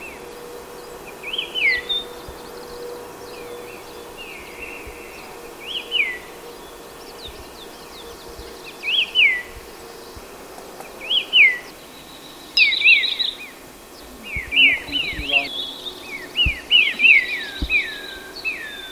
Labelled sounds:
Elliot's Laughingthrush (Trochalopteron elliotii)
- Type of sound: song
- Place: Jiuzhaigou, China
- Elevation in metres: 2300
- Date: 2015-05-29 15:30